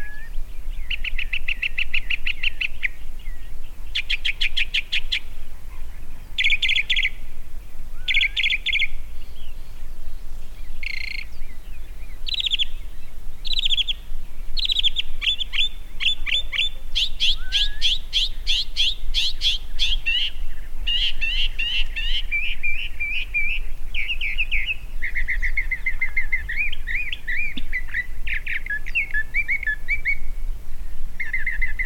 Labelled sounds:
Northern Mockingbird (Mimus polyglottos)
- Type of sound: song